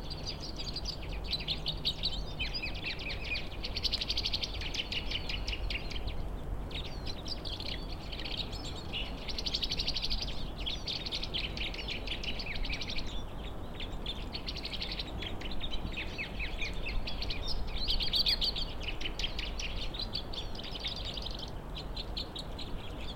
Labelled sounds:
Two-barred Crossbill (Loxia leucoptera)
- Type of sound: song